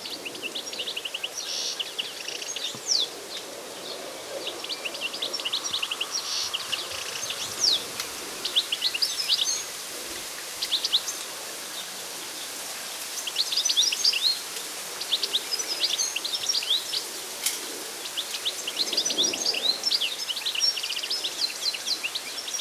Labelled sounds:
European Goldfinch (Carduelis carduelis)
- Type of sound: song